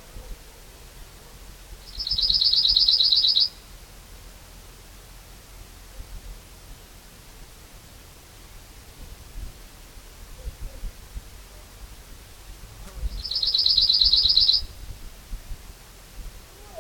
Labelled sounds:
Cirl Bunting (Emberiza cirlus)
- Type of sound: song